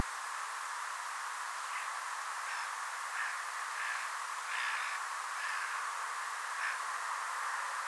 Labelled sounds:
Black-headed Gull (Chroicocephalus ridibundus)
- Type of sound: flight call
- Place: Maarn, Utrechtse Heuvelrug, Utrecht, Netherlands
- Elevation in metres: 10
- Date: 2019-07-03 23:30